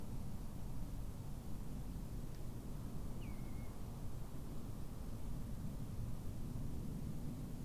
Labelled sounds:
Common Redshank (Tringa totanus)
- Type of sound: flight call, nocturnal flight call
- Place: Great Britain (near Skelmanthorpe), West Yorkshire, England, United Kingdom
- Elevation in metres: 160
- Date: 2021-04-09 22:01